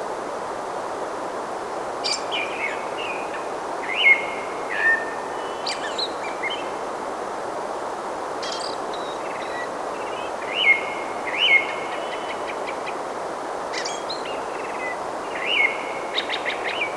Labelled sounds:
Dusky Thrush (Turdus eunomus)
- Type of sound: song